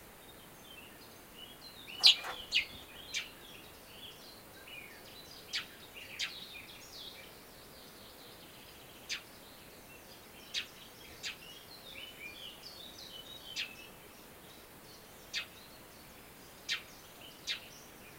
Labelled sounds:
Eurasian Tree Sparrow (Passer montanus)
- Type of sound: call
- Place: Dubrava, Brescki rajon, Brest Region, Belarus
- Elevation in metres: 160
- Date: 2021-06-07 05:30